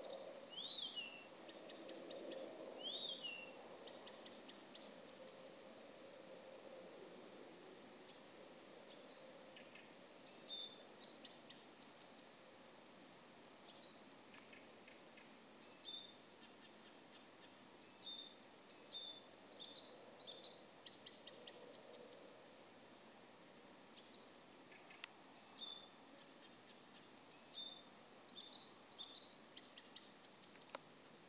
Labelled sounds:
Blyth's Reed Warbler (Acrocephalus dumetorum)
- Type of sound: song